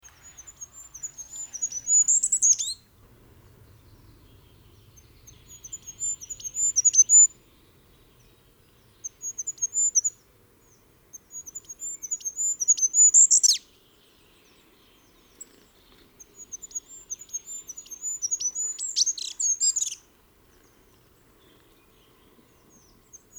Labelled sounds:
Goldcrest (Regulus regulus)
- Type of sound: song
- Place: Stange, Innlandet, Norway
- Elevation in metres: 150
- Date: 2021-04-18 13:38